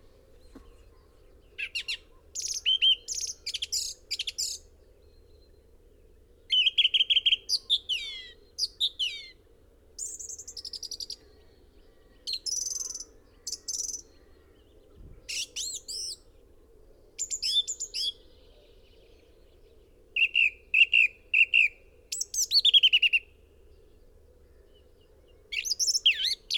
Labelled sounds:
Song Thrush (Turdus philomelos)
- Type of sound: song